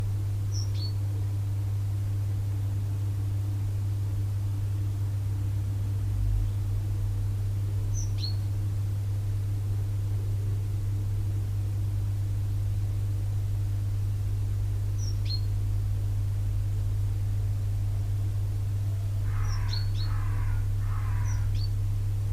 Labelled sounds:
Great Tit (Parus major)
- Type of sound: call
- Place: Roosendaal, Roosendaal, Noord-Brabant, Netherlands
- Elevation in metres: 10
- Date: 2020-08-16 07:04